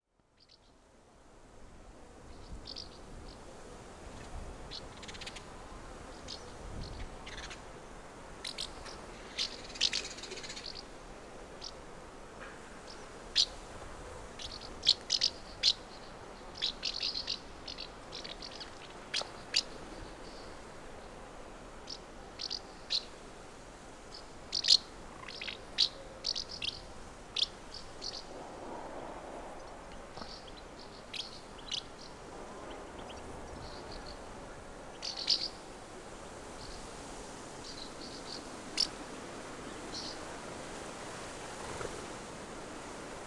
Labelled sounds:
Common House Martin (Delichon urbicum)
- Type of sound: call, flight call
- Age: adult
- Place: Vega de Talavera de la Reina (near La Pueblanueva), Toledo, Castile-La Mancha, Spain
- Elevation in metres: 480
- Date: 2021-05-06 11:30
- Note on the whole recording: Breeding colony located in an agricultural building in the middle of the field